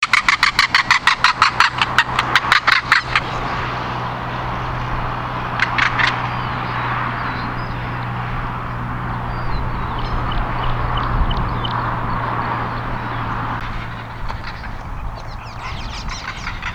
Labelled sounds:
Northern Black Korhaan (Afrotis afraoides)
- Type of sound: call, flight call
- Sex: male, uncertain
- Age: adult
- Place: Grassland area near Marianne ave, Centurion, Gauteng, South Africa
- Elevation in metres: 1400
- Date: 2020-12-17 10:00